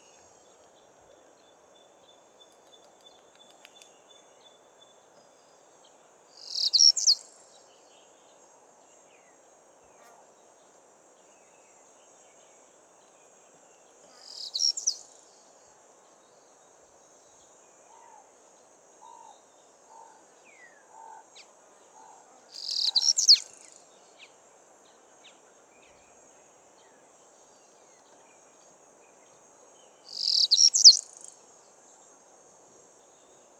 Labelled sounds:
Cinnamon-breasted Bunting (Emberiza tahapisi)
- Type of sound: song